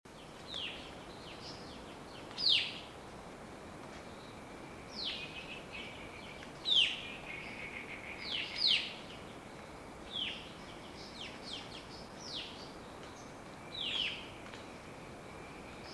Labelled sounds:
White-capped Tanager (Sericossypha albocristata)
- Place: Vereda Carrizal, Sisavita, Colombia
- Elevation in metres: 2400
- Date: 2002-03-20